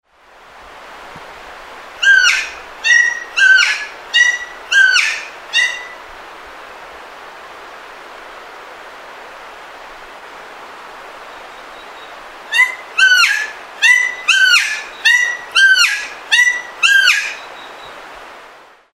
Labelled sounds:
New Caledonian Friarbird (Philemon diemenensis)
- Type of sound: call
- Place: Parc Provincial de la Rivière Bleue, New Caledonia, France
- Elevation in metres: 170
- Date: 2012-07-07 19:00
- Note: Calling at dusk